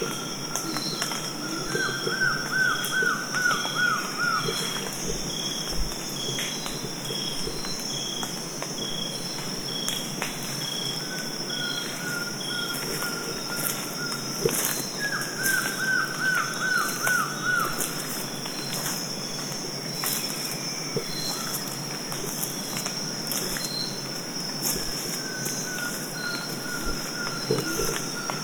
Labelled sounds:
Black-throated Trogon (Trogon rufus)
- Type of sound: song